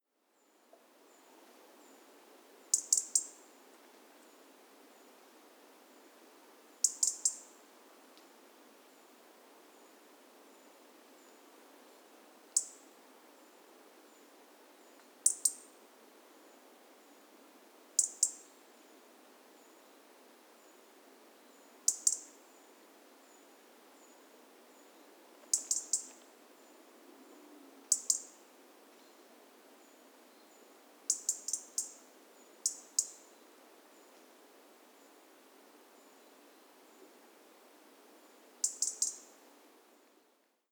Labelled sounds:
European Robin (Erithacus rubecula)
- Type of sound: call
- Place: ROD Browarnik (near Tychy), Tychy, śląskie, Poland
- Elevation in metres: 260
- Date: 2020-08-19 19:30